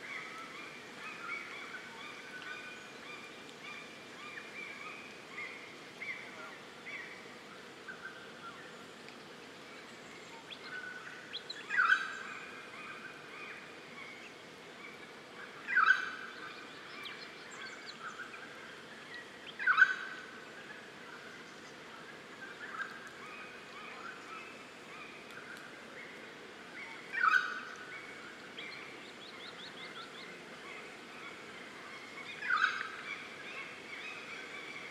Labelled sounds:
Noisy Friarbird (Philemon corniculatus)